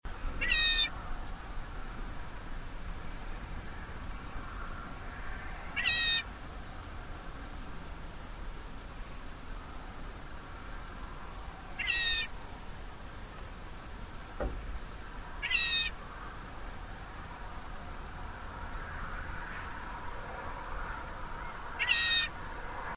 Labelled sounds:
Cape Longclaw (Macronyx capensis)
- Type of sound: call
- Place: Port Alfred, Western District, Eastern Cape, South Africa
- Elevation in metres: 220
- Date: 2016-02-27 16:00